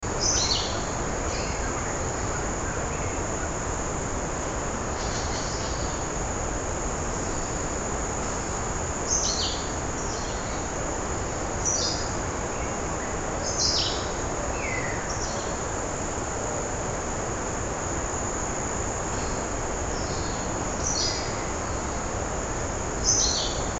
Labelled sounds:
Lesser Greenlet (Pachysylvia decurtata)
- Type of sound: song
- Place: Reserva Cabo blanco, Puntarenas, Costa Rica
- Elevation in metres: 60
- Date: 2013-04-25 06:30